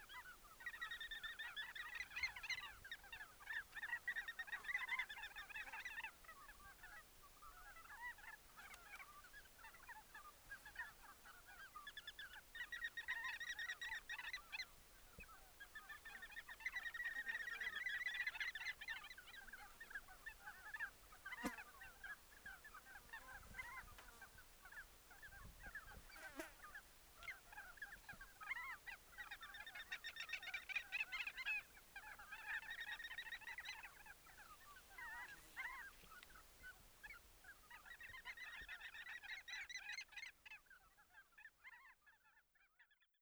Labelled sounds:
Crab-plover (Dromas ardeola)
- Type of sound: call